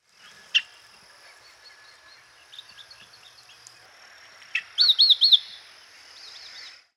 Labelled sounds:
Australian Reed Warbler (Acrocephalus australis)
- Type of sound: call, song
- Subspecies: australis
- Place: Pitt Town Lagoon, New South Wales, Australia
- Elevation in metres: 0
- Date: 2015-10-02 17:30